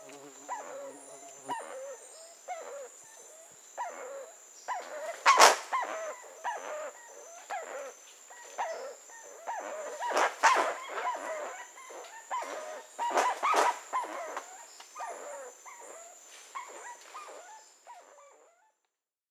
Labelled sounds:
Spix's Guan (Penelope jacquacu)
- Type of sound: alarm call
- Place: Reserva Natural La Isla Escondida, Orito, Putumayo, Colombia
- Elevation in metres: 850
- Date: 2019-01-03 06:00